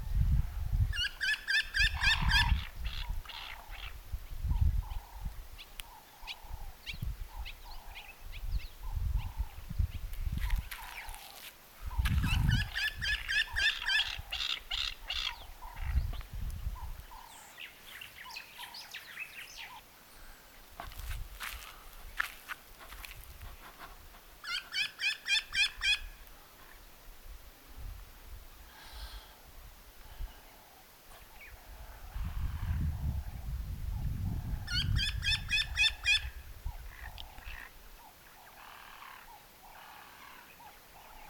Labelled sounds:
Red-throated Wryneck (Jynx ruficollis)
- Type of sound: call